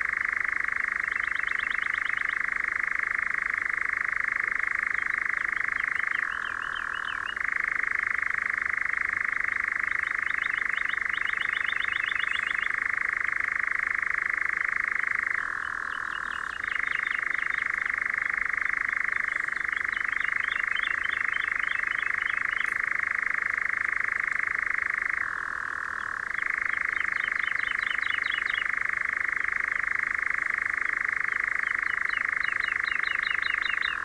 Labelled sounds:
European Nightjar (Caprimulgus europaeus)
- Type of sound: song